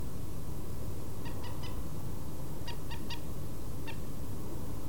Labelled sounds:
Common Moorhen (Gallinula chloropus)
- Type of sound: flight call, nocturnal flight call
- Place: Great Britain (near Hunmanby), North Yorkshire, England, United Kingdom
- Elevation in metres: 60
- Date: 2020-11-07 02:49